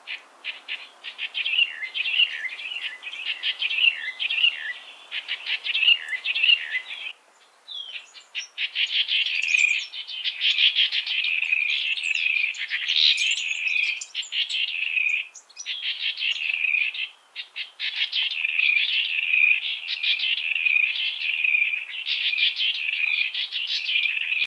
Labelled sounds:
Cape Batis (Batis capensis)
- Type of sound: song